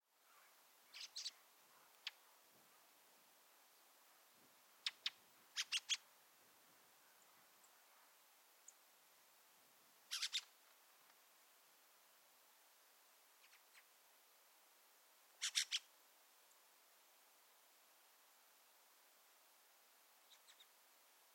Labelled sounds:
Ring Ouzel (Turdus torquatus)
- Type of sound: call
- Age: juvenile
- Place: Sagres, Vila do Bispo, Faro, Portugal
- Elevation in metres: 60
- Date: 2021-10-24 18:30